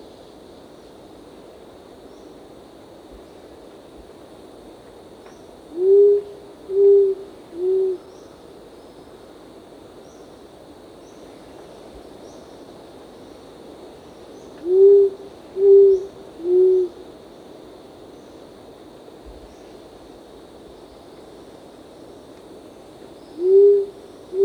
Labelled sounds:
Short-toed Coucal (Centropus rectunguis)
- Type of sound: song